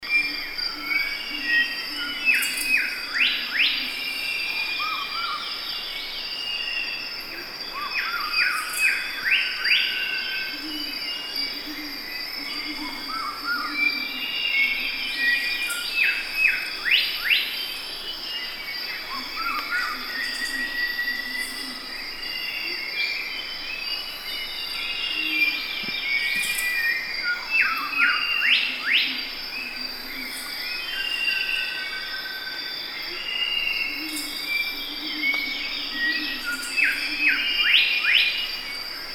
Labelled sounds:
Grey Whistler (Pachycephala simplex)
- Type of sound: song
- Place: Keki Lodge area, Madang Province, Papua New Guinea
- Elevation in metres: 850
- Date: 2015-08-01 06:14